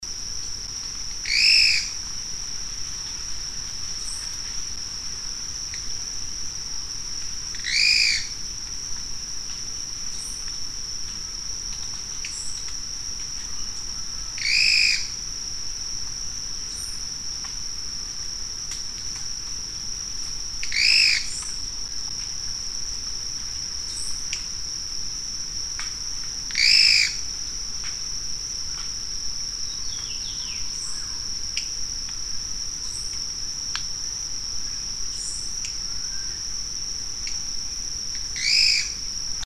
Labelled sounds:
Pale-eyed Pygmy Tyrant (Atalotriccus pilaris)
- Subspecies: griseiceps
- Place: Finca La Pradera, Parroquia Remolinos, Municipio Puerto Lopez, Meta, Colombia
- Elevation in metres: 400
- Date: 2000-04-17 07:00